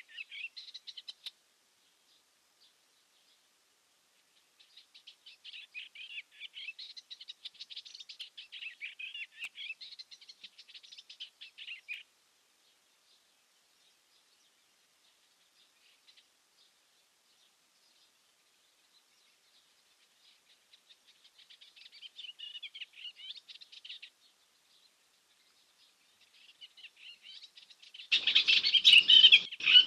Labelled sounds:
Eastern Olivaceous Warbler (Iduna pallida)
- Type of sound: song